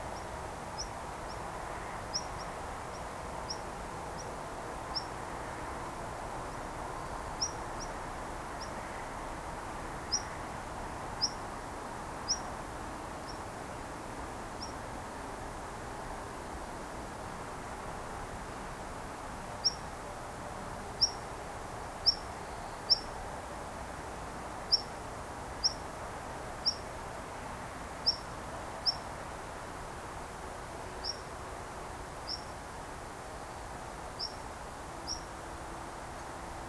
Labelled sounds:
Black Redstart (Phoenicurus ochruros)
- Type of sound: call